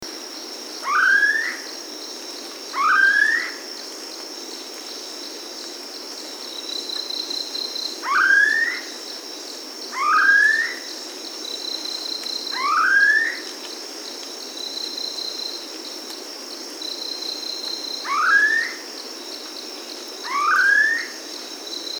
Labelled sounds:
Hodgson's Frogmouth (Batrachostomus hodgsoni)
- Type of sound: call
- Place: Mishmi Hills, nr Tawarigaon (1), Arunachal Pradesh, India
- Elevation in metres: 900
- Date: 2013-04-13 19:30